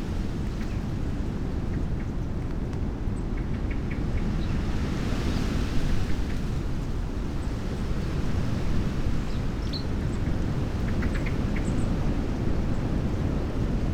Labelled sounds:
Eurasian Tree Sparrow (Passer montanus)